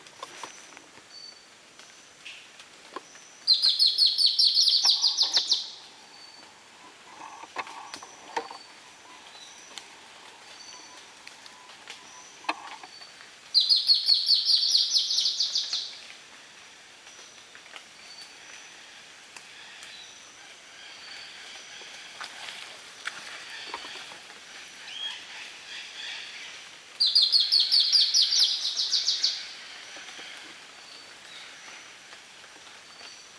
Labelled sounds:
Black-throated Antbird (Myrmophylax atrothorax)